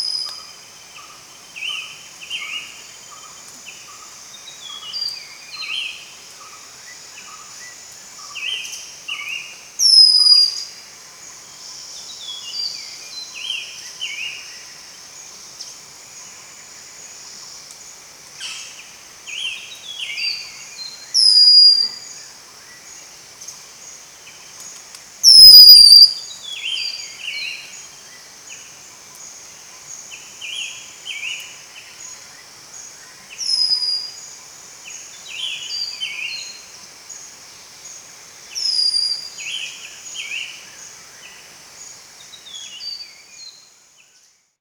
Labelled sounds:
Malayan Whistling Thrush (Myophonus robinsoni)
- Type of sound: call